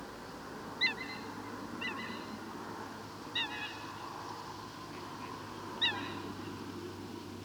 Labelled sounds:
Eurasian Coot (Fulica atra)
- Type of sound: call
- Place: Radonvilliers, Aube, Grand Est, France
- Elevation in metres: 140
- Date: 2022-01-01 00:00